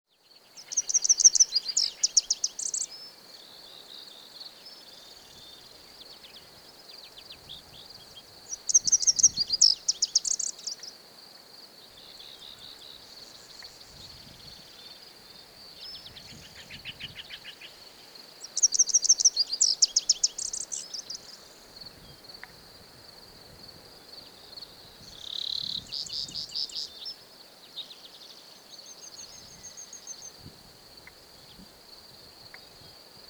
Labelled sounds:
Lazuli Bunting (Passerina amoena)
- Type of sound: song
- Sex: male
- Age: adult
- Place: Okanagan-Similkameen A (near Osoyoos), Okanagan-Similkameen, British Columbia, Canada
- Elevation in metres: 850
- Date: 1992-06-17 10:00
- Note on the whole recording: Sennheiser directional microphones, stero. Marantz cassette recorder